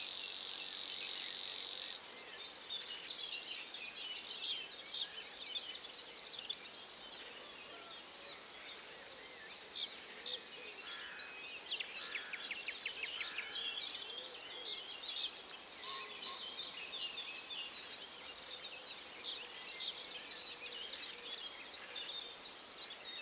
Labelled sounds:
Savi's Warbler (Locustella luscinioides)